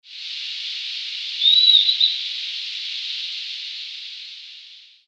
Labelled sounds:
Rufous-thighed Kite (Harpagus diodon)
- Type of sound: call
- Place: Pedro Juan Caballero, Amambay, Paraguay
- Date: 1992-02-13